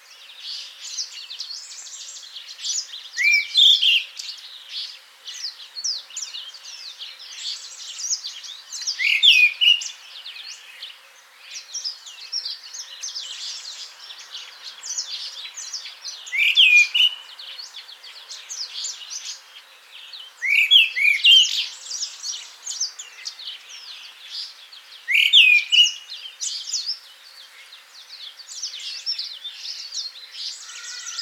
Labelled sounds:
Olive Thrush (Turdus olivaceus)
- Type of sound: song